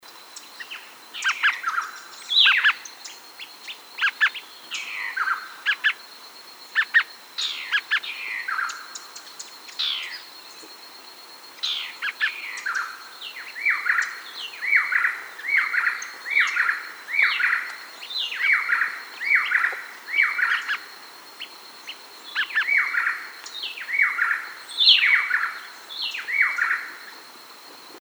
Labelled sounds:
Moustached Wren (Pheugopedius genibarbis)
- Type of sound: call, song
- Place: Chapada Diamantina. Bonito, Brazil
- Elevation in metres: 1000
- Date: 1999-05-06 06:19